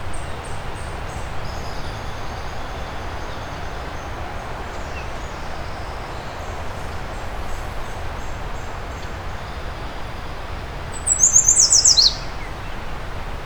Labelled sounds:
American Yellow Warbler (Setophaga aestiva)
- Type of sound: song